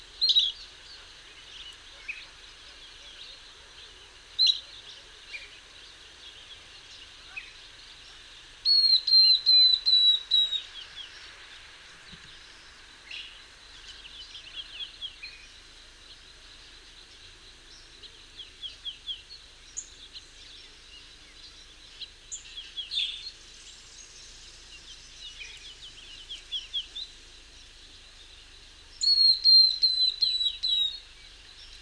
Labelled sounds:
Northern Beardless Tyrannulet (Camptostoma imberbe)
- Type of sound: call, song
- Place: San agustin Etla, Pequeña colina, Mexico
- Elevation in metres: 1700
- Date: 2020-05-22 08:30